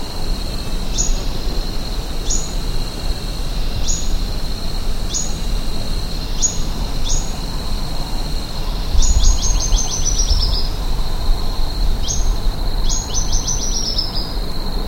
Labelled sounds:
Fork-tailed Sunbird (Aethopyga christinae)
- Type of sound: song